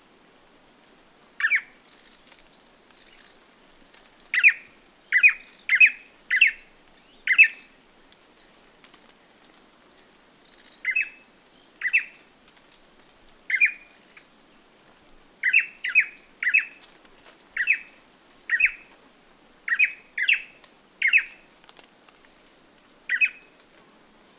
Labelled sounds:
Long-billed Wren (Cantorchilus longirostris)
- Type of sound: call